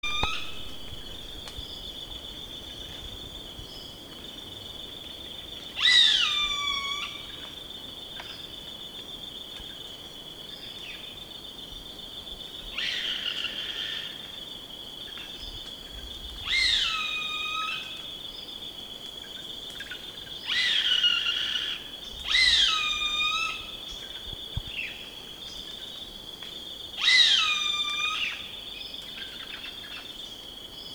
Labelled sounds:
Roadside Hawk (Rupornis magnirostris)
- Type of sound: song
- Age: adult
- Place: PN Iguacu, Parana state, Brazil
- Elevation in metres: 220
- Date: 2022-04-17 07:46